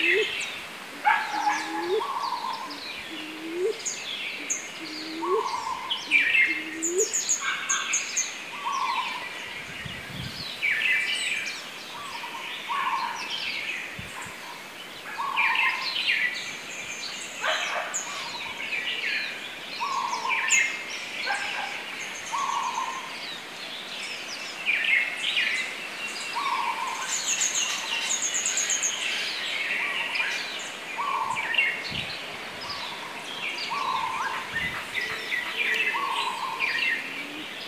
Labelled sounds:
Malagasy Turtle Dove (Nesoenas picturatus)
- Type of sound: song